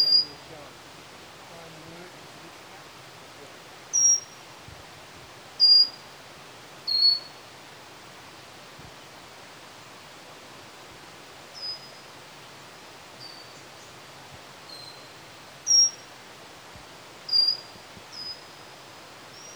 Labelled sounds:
Pygmy Cupwing (Pnoepyga pusilla)